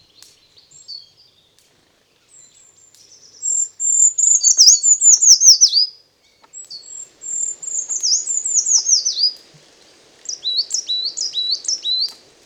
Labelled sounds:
Eurasian Treecreeper (Certhia familiaris)
- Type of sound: song